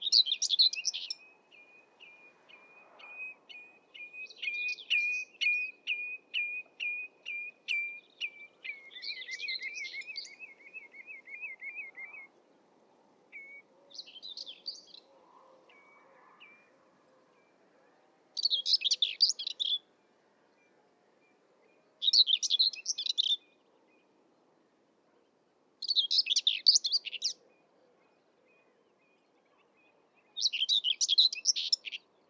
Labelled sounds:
Common Whitethroat (Curruca communis)
- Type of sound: song